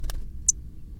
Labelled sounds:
Orange-crowned Warbler (Leiothlypis celata)
- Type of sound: call
- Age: adult
- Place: Topolobampo, Ahome, Sinaloa, Mexico
- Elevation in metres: 0
- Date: 2020-01-08 08:30
- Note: bird in studio